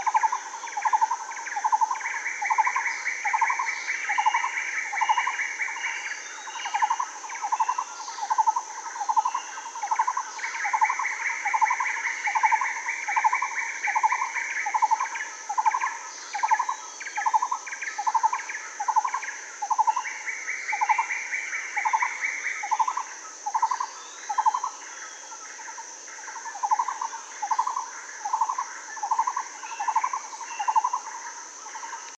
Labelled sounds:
Green-eared Barbet (Psilopogon faiostrictus)
- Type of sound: song